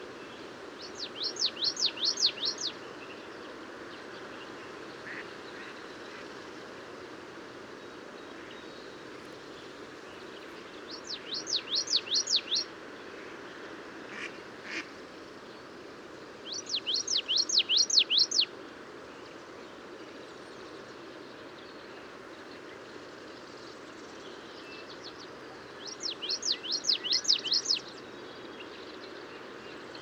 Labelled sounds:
Common Yellowthroat (Geothlypis trichas)
- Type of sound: song
- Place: Iona Beach Regional Park, British Columbia, Canada
- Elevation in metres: 10
- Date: 2019-05-24 07:30